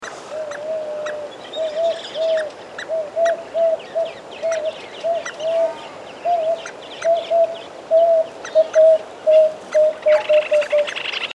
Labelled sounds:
Emerald-spotted Wood Dove (Turtur chalcospilos)
- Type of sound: song
- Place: Chiredzi, Masvingo Province, Zimbabwe
- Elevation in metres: 300
- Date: 2019-12-05 17:00